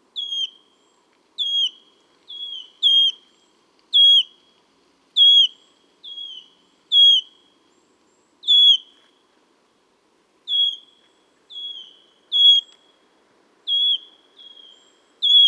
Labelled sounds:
Wood Warbler (Phylloscopus sibilatrix)
- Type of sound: alarm call